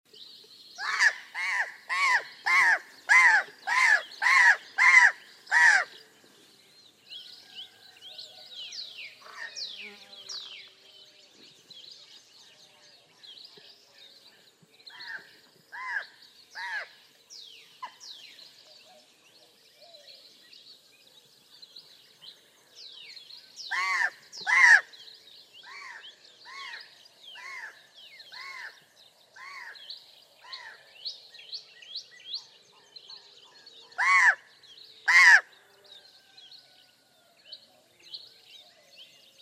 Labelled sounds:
Sinaloa Crow (Corvus sinaloae)
- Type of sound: call
- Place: Arroyo Mentidero y Rio Cuchujaqui, Sonora, Mexico
- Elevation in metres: 200
- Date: 2018-07-24 05:28
- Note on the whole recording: three birds, two of them vocalizing; perched; interval shortened at 1:05